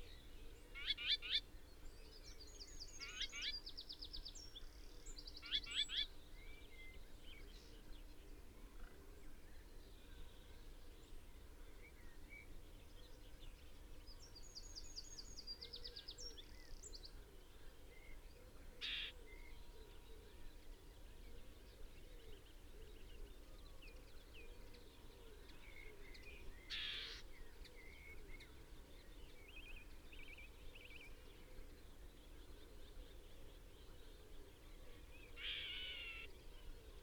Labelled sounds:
Common Whitethroat (Curruca communis)
- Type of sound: call